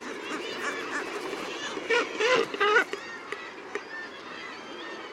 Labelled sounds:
European Shag (Gulosus aristotelis)
- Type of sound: song
- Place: Hornøya, Vardø, Finnmark, Norway
- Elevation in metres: 10
- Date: 2012-06-25 06:00
- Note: H4n & Telinga Pro-x stereo Similar to XC110089